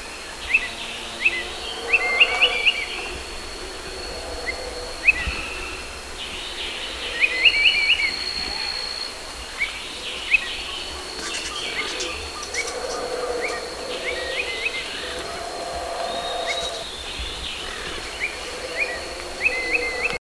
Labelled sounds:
Bright-rumped Attila (Attila spadiceus)
- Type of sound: song